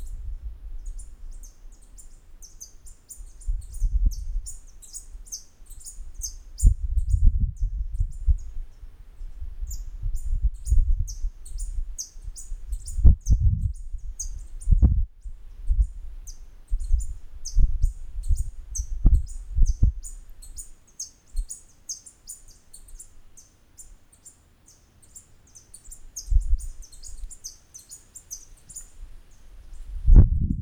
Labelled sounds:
Lesser Violetear (Colibri cyanotus)
- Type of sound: song